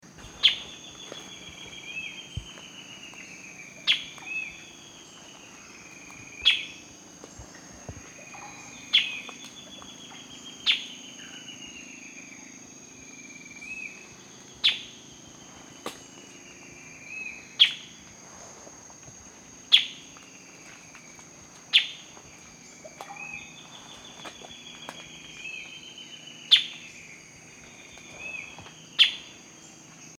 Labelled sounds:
Bay Hornero (Furnarius torridus)
- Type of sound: call
- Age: adult
- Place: Benjamin Constant, State of Amazonas, Brazil
- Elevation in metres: 80
- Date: 2020-09-26 08:00